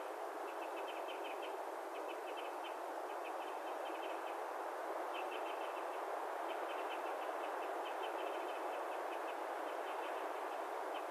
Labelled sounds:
Red Crossbill (Loxia curvirostra)
- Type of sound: call